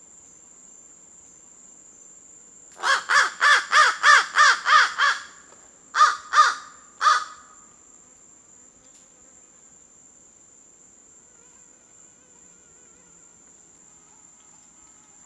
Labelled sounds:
American Crow (Corvus brachyrhynchos)